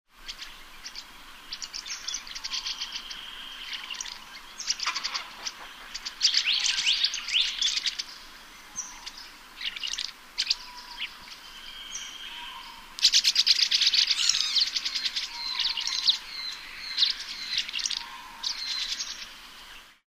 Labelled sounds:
Tree Martin (Petrochelidon nigricans)
- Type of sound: song and call
- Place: Hattah-Kulkyne National Park, Australia
- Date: 2023-10-20 11:00